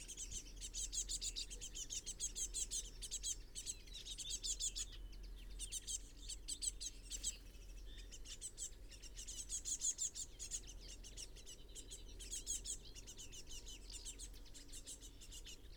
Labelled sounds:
Great Tit (Parus major)
- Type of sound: call